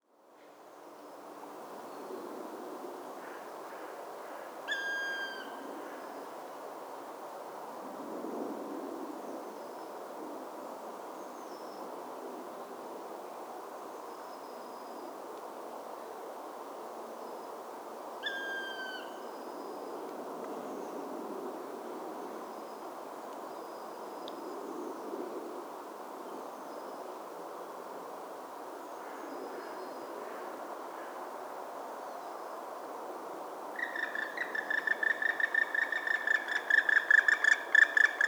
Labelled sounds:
Black Woodpecker (Dryocopus martius)
- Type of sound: call, flight call
- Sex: male
- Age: adult
- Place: Pumphusberget, Ågesta, Sweden
- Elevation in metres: 20
- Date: 2024-02-24 10:00